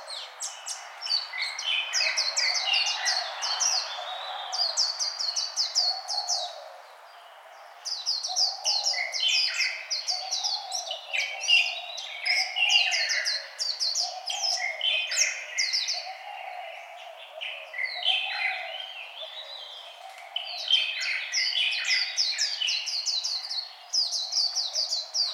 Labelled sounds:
Swinhoe's White-eye (Zosterops simplex)
- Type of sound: dawn song